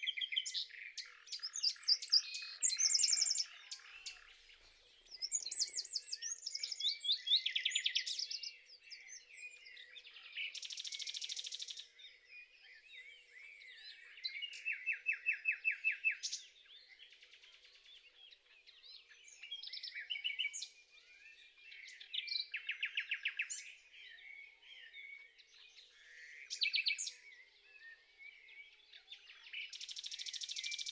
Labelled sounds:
Common Blackbird (Turdus merula)